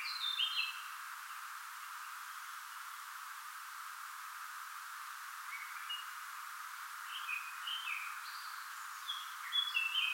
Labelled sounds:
Eurasian Blackcap (Sylvia atricapilla)
- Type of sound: song